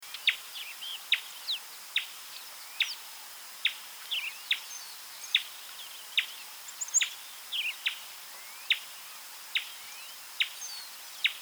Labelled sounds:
Grey Wren-Warbler (Calamonastes simplex)
- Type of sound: call
- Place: Road past Engikaret, Monduli, Arusha Region, Tanzania
- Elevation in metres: 1400
- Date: 2017-11-12 08:47